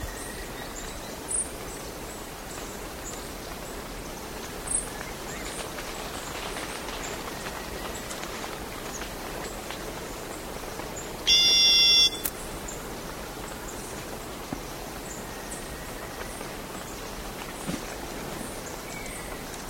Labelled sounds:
White-eared Solitaire (Entomodestes leucotis)
- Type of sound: song